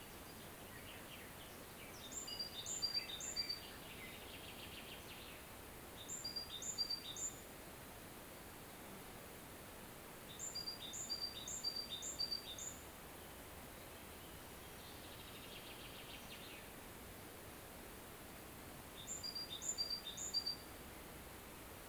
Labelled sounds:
Great Tit (Parus major)
- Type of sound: song